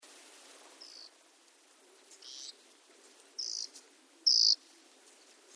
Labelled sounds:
Corn Bunting (Emberiza calandra)
- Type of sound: flight call
- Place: Haaksbergen, Haaksbergen, Overijssel, Netherlands
- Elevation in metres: 30
- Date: 2013-10-05 11:10
- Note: This corn bunting flew over the migration post without anybody seeing the bird. We had to look up the sound